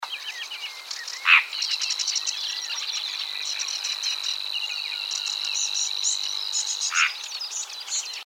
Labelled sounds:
Great Reed Warbler (Acrocephalus arundinaceus)
- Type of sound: call
- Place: Oder River, Police, Western Pomerania, Poland
- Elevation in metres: 0
- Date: 2022-05-02 09:30